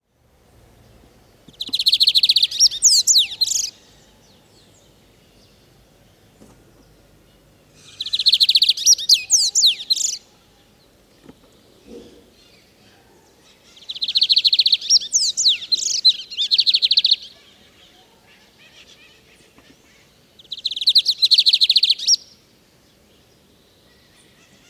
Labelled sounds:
Lined Seedeater (Sporophila lineola)
- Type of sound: song
- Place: Caxambu, Minas Gerais, Brazil
- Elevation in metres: 900
- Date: 2023-02-22 06:40